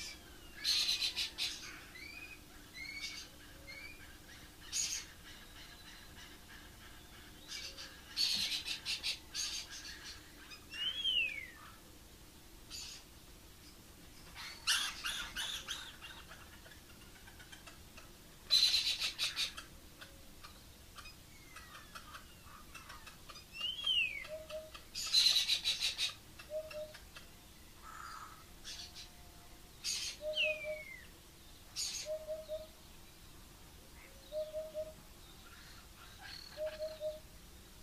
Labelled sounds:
Lesser Kestrel (Falco naumanni)